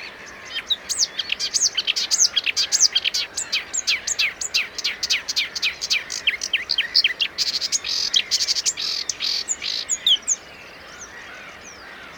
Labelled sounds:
Marsh Warbler (Acrocephalus palustris)
- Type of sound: song